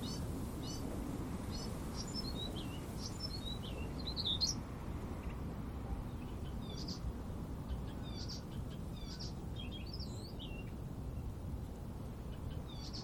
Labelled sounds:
Icterine Warbler (Hippolais icterina)
- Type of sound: song